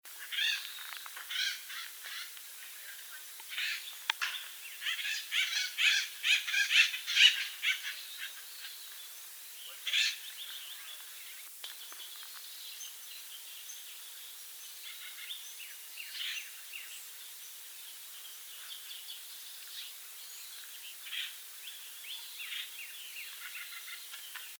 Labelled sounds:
Acorn Woodpecker (Melanerpes formicivorus)
- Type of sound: call, song
- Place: Portal, Cochise County, Arizona, United States
- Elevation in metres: 1500
- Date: 1990-07-03
- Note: Natural vocalizations (typical calls and 'wicka' series) from a group semiarid sycamore-oak-juniper vegetation near creek